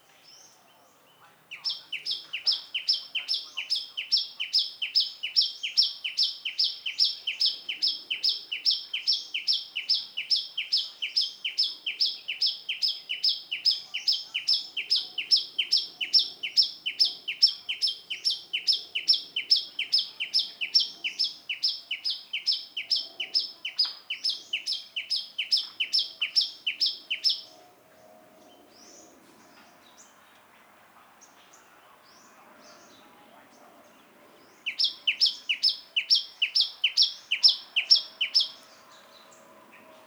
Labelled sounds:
Common Tailorbird (Orthotomus sutorius)
- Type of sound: song
- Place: Bang Kachao, Samut Prakan, Thailand
- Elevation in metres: 0
- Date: 2016-07-19 09:11